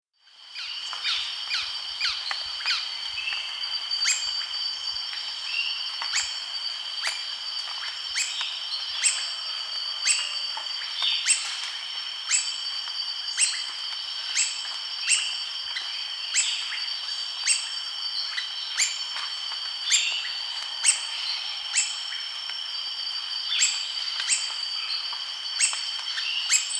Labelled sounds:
Ochre-bellied Flycatcher (Mionectes oleagineus)
- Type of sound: song
- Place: Bellavista reserve, Victoria, Caldas, Colombia
- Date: 2009-12-28 07:00